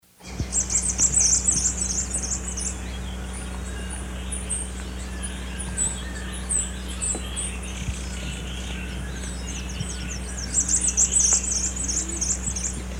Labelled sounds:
Blue-capped Tanager (Sporathraupis cyanocephala)
- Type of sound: song
- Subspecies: cyanocephala
- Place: Pichincha: Tandayapa ridge 3 km SSW Tandayapa, Ecuador
- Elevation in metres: 2100
- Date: 1997-09-13